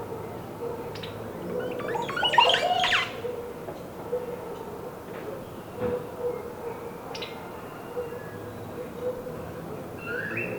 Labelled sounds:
Montezuma Oropendola (Psarocolius montezuma)
- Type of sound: song